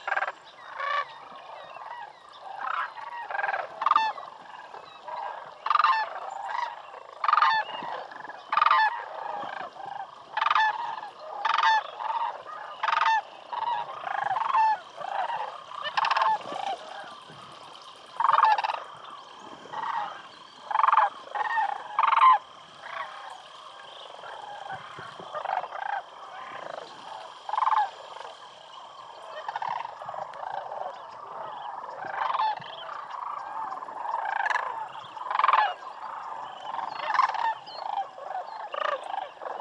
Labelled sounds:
Sandhill Crane (Antigone canadensis)
- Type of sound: call